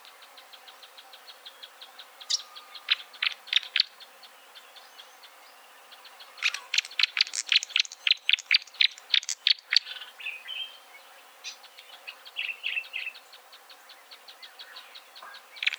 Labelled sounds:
Grey-backed Camaroptera (Camaroptera brevicaudata)
- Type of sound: song